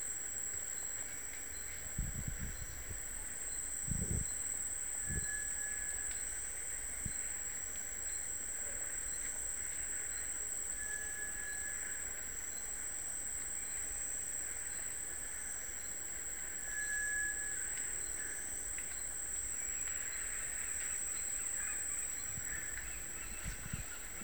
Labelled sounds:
Cinereous Tinamou (Crypturellus cinereus)
- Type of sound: call